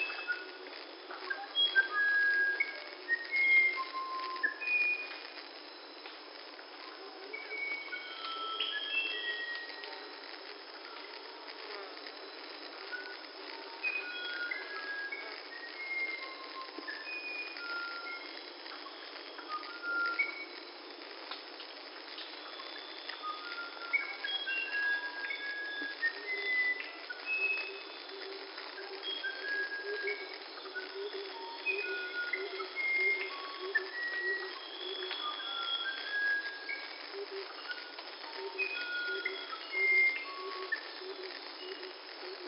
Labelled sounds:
Musician Wren (Cyphorhinus arada)
- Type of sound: song